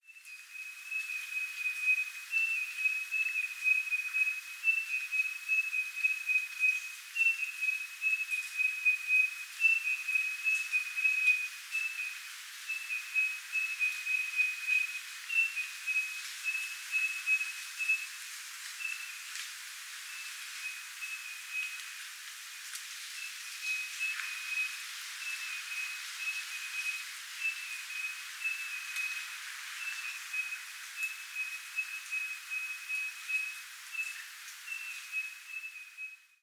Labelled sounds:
Grey-headed Robin (Heteromyias cinereifrons)
- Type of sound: song
- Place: Mount Carbine, Queensland, Australia
- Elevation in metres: 1000
- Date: 2013-07-29 07:45